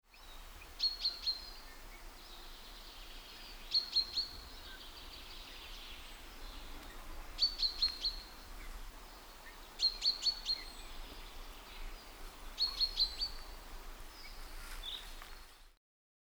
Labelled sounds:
Common Chaffinch (Fringilla coelebs)
- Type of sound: call
- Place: Gmina Lipowiec Kościelny, mławski, mazowieckie, Poland
- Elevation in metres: 160
- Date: 2017-03-28 09:30